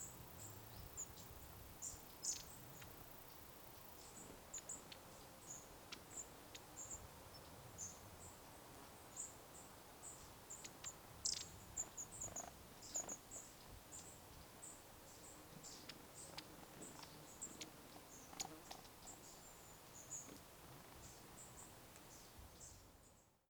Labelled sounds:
Long-tailed Tit (Aegithalos caudatus)